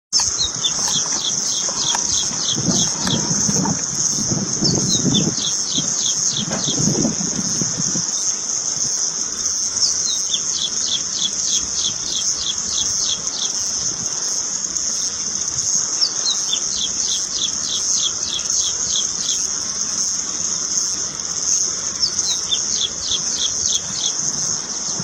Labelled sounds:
Short-winged Cisticola (Cisticola brachypterus)
- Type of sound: call
- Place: Nairobi Np, Kenya
- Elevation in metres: 1700
- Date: 2020-06-12
- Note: bird recorded by a friend when it was calling on top of a small bush